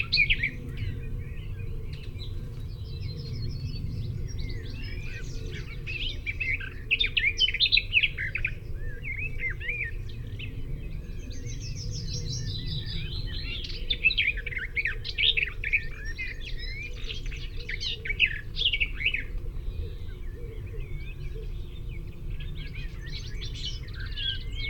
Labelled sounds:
Garden Warbler (Sylvia borin)
- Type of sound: song